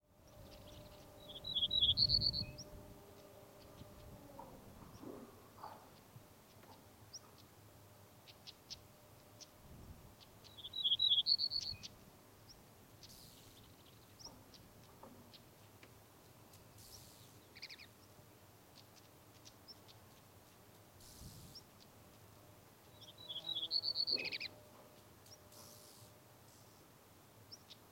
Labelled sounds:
Ortolan Bunting (Emberiza hortulana)
- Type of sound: song
- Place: Soutelo de Aguiar (near Vila Pouca de Aguiar), Vila Pouca de Aguiar, Vila Real, Portugal
- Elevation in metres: 1000
- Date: 2021-06-29 11:00